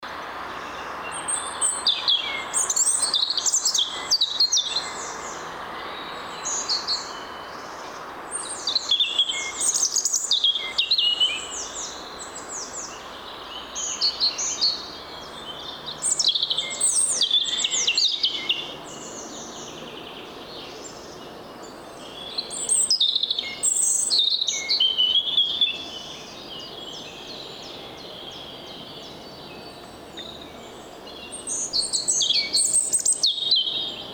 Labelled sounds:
European Robin (Erithacus rubecula)
- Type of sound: song
- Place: Kotten, Winterswijk, Gelderland, Netherlands
- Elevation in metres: 40
- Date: 2017-04-14 08:00